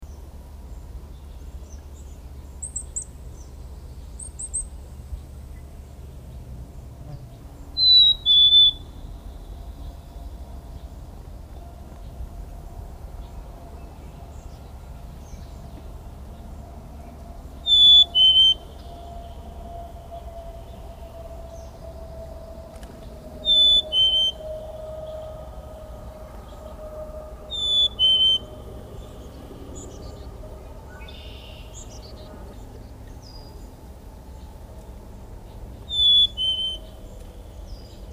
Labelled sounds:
Black-capped Chickadee (Poecile atricapillus)
- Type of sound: song
- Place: Chautauqua (near Sherman), Chautauqua County, New York. Sheldon Trail, Chautauqua Rails-to-Trails, United States
- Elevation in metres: 480
- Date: 2014-06-28 11:00
- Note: The intervals between the song was not shortened, but noise reduction was used to lessen the highway noise in the background. The habitat was successional hardwood forest within a wetland area. I used playback to attract the bird closer to get a better quality recording. A pair of adult birds and 2 juveniles were observed. Near the end a Red-winged Blackbird sings